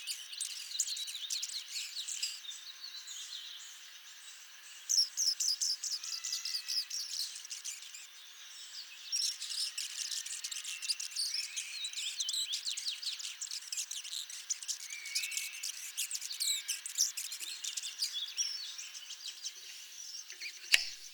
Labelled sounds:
Sparkling-tailed Woodstar (Tilmatura dupontii)
- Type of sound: subsong